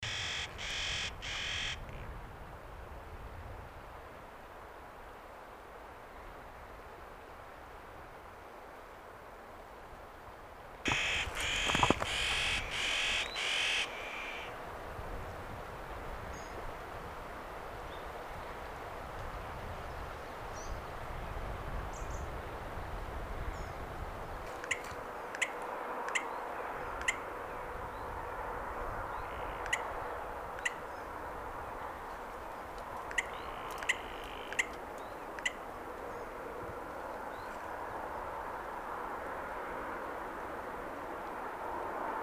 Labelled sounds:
Spotted Nutcracker (Nucifraga caryocatactes)
- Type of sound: call
- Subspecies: caryocatactes
- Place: above Ochsengarten, Faltegartenköpfl, Stubaier Alpen, Tirol, Austria
- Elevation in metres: 1630
- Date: 2011-02-24 11:48
- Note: typical call and peculiar 'hick-up'-sound